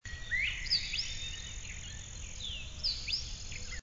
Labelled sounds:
Grey Catbird (Dumetella carolinensis)
- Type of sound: song
- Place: Baker County, Georgia, United States
- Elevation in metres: 60
- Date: 2017-06-05 08:30
- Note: Recorded autonomously at the edge of a wetland surrounded by open pine forest. The call in question is the loudest call aside from the northern bobwhite